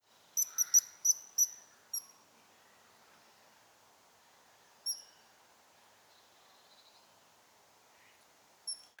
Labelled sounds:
Common Kingfisher (Alcedo atthis)
- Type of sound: call
- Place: Lausanne, Lausanne, Vaud, Switzerland
- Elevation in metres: 380
- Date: 2019-01-06 08:00